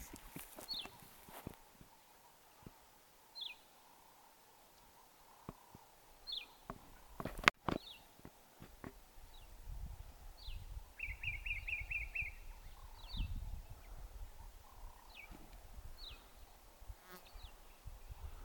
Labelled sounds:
Ashy Tit (Melaniparus cinerascens)
- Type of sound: call
- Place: Sophiasdal bush clumps, Kareeboombult, Hoopstad, South Africa
- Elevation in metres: 1300
- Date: 2024-04-25 09:30